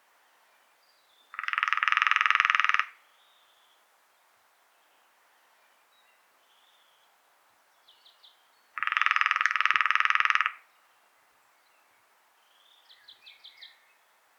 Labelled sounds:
Lesser Spotted Woodpecker (Dryobates minor)